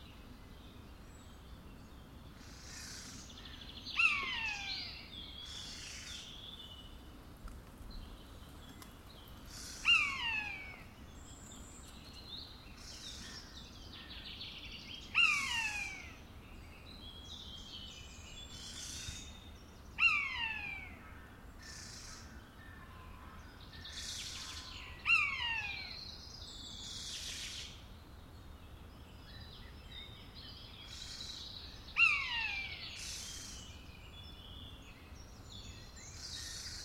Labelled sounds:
Common Buzzard (Buteo buteo)
- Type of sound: call